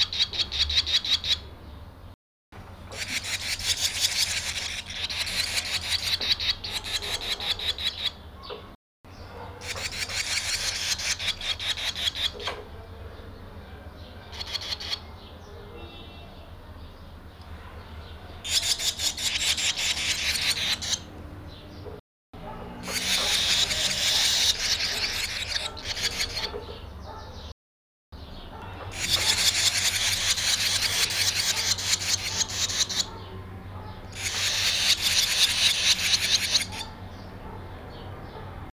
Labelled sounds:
Barn Swallow (Hirundo rustica)
- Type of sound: begging call